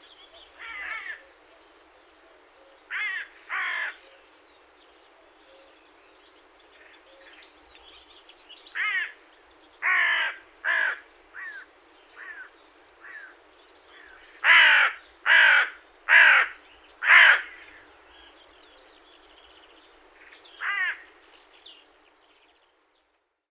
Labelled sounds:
Hooded Crow (Corvus cornix)